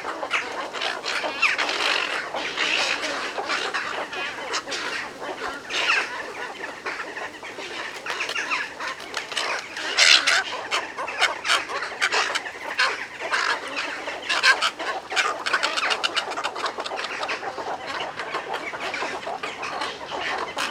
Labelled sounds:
Western Cattle Egret (Bubulcus ibis)